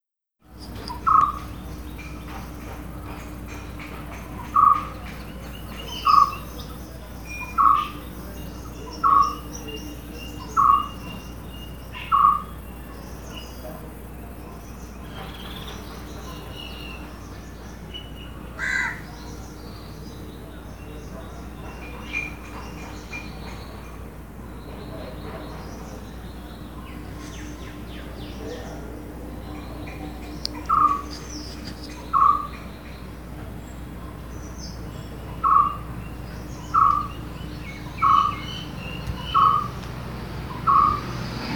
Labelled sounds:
White-cheeked Barbet (Psilopogon viridis)
- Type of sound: song
- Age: adult
- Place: Nedumbassery, Ernakulam, Kerala, India
- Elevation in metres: 8
- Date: 2019-12-21 09:00